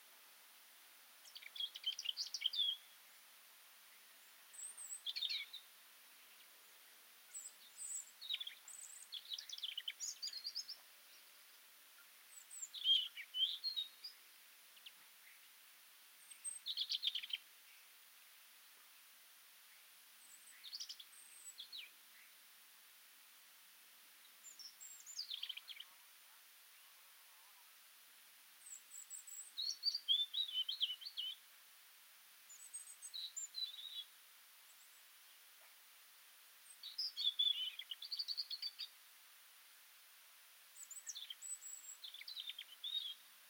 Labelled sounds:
European Robin (Erithacus rubecula)
- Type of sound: song
- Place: Monfragüe (near Serradilla), Cáceres, Extremadura, Spain
- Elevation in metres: 300
- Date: 2019-01-16 9:40